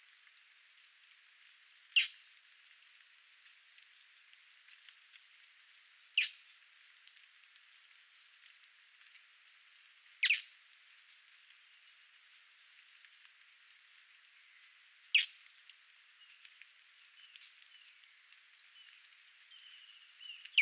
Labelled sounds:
Ash-colored Tapaculo (Myornis senilis)
- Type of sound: call
- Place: Rio Blanco Reserve. Manizales. Caldas, Colombia
- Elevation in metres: 1900
- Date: 2016-12-30 12:30